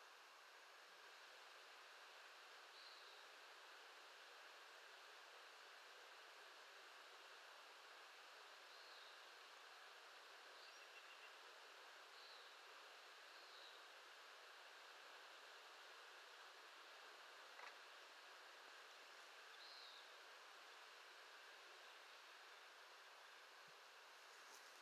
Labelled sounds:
Eared Quetzal (Euptilotis neoxenus)